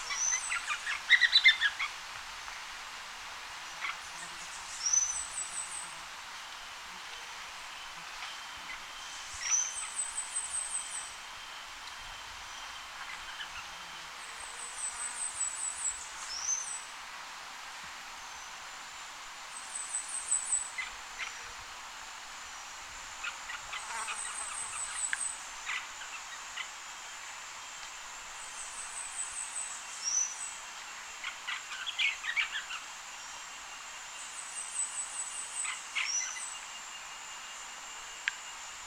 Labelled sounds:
Panamanian Flycatcher (Myiarchus panamensis)
- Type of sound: call